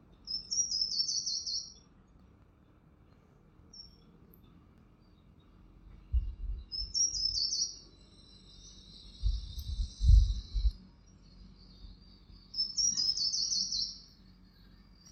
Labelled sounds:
Short-toed Treecreeper (Certhia brachydactyla)
- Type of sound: song
- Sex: male
- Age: adult
- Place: Parc Georges Bazin (near Lyon), Rhône, Auvergne-Rhône-Alpes, France
- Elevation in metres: 180
- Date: 2023-05-26 07:30
- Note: Chant assez atypique par sa lenteur